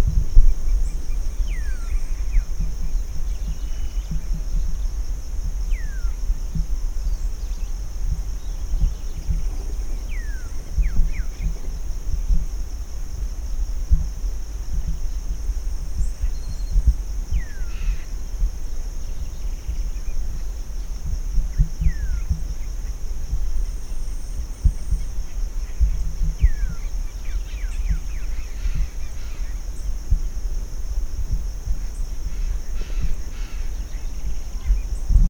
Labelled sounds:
Blue-grey Saltator (Saltator coerulescens)
- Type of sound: call